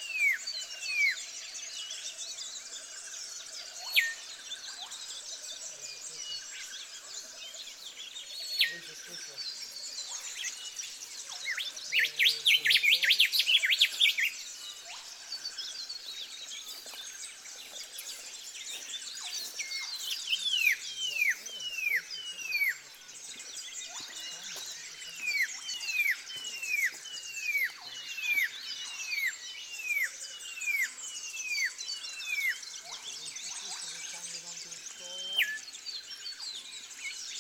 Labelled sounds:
Rufous Whistler (Pachycephala rufiventris)
- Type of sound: song